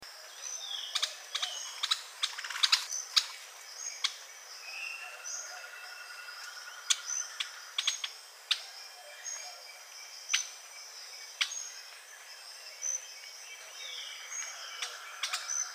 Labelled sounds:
White-chinned Woodcreeper (Dendrocincla merula)
- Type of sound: call
- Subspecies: castanoptera
- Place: Cristalino Jungle Lodge, MT, Brazil
- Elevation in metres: 250
- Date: 2009-10-07 07:00
- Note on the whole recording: calls from at least three birds at a large antswarm